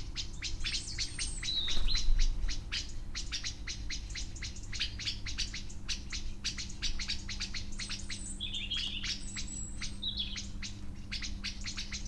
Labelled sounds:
Common Blackbird (Turdus merula)